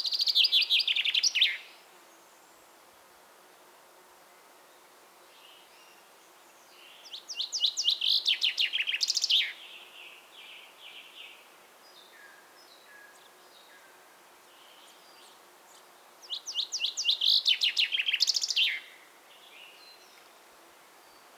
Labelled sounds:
Common Chaffinch (Fringilla coelebs)
- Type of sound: song